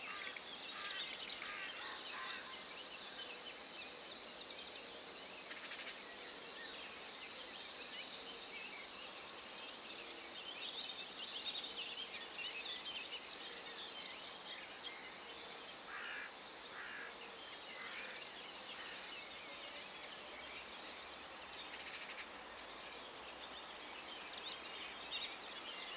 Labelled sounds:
Savi's Warbler (Locustella luscinioides)